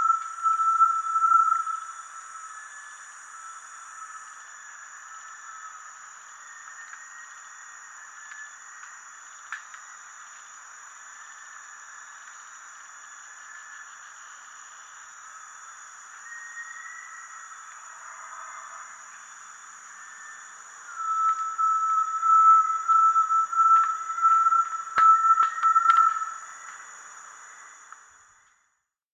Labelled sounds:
Great Tinamou (Tinamus major)
- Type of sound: song